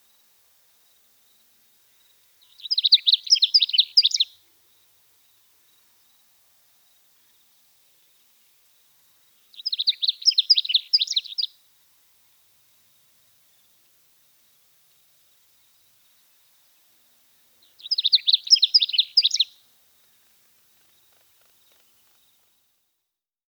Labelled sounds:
Bell's Sparrow (Artemisiospiza belli)
- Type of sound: song